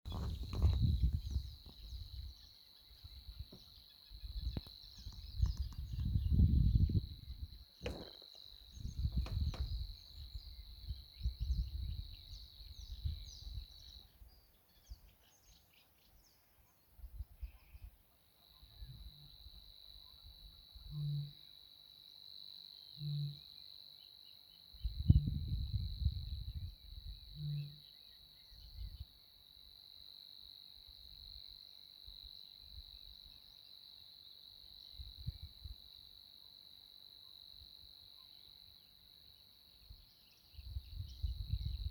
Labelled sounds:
Savi's Warbler (Locustella luscinioides)
- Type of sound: song
- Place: Holmsåns mynning, Mellerud Municipality, Västra Götalands län, Sweden
- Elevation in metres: 50
- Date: 2021-05-16 07:50